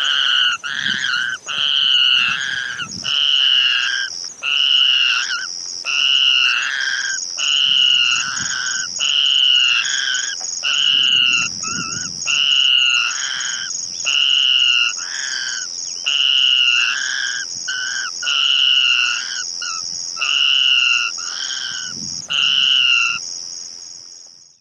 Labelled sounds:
Ocellated Crake (Micropygia schomburgkii)
- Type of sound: song